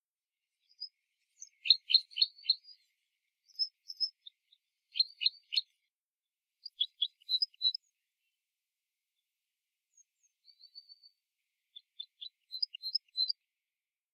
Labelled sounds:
Red Crossbill (Loxia curvirostra)
- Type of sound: call
- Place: Holzwarchetal, Liège, Wallonne, Belgium
- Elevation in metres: 600
- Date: 2015-04-19 14:31